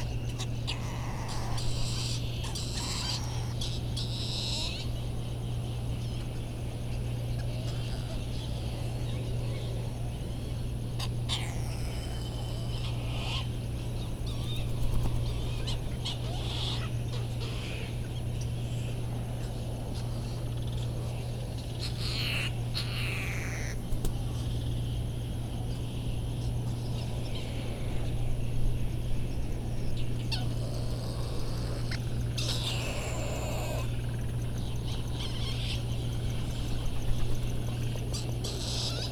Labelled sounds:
Bonin Petrel (Pterodroma hypoleuca)